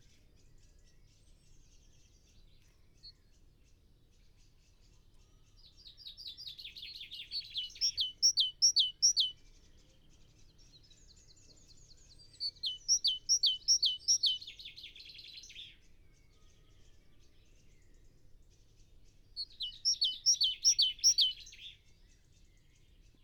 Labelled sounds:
Great Tit (Parus major)
- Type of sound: song